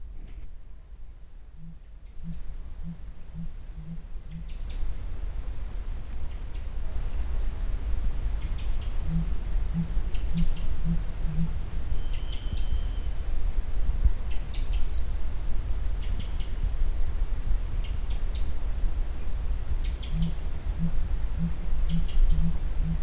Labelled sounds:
Sooty Grouse (Dendragapus fuliginosus)
- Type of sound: call
- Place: North Vancouver, Greater Vancouver, British Columbia, Canada
- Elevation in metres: 1000
- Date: 2017-05-25 14:30